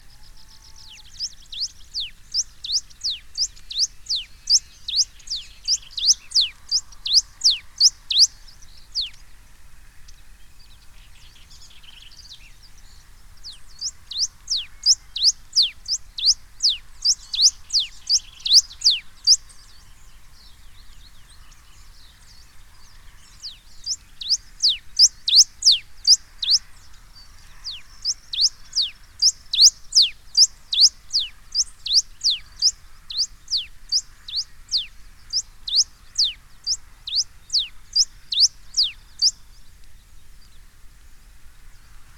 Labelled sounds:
Black-and-rufous Warbling Finch (Poospiza nigrorufa)
- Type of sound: song
- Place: Aparados da Serra, Rio Grande do Sul, Brazil
- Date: 2005-08-04 07:30
- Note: ID certainty 100%. (Archiv. tape 380 side A track 20 seq. A)